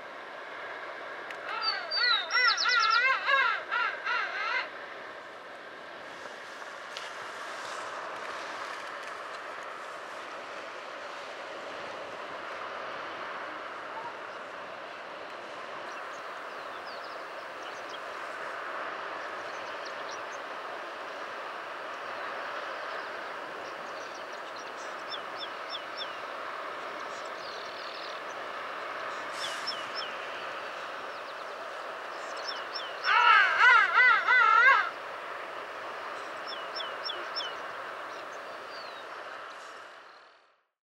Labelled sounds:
King Penguin (Aptenodytes patagonicus)
- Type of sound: call